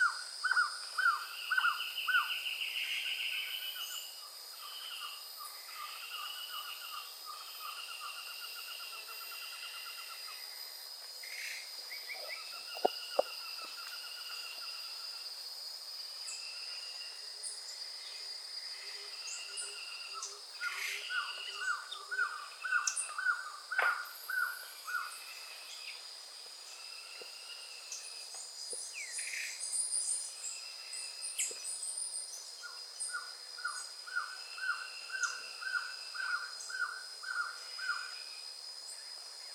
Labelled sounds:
Amazonian Trogon (Trogon ramonianus)
- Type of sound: song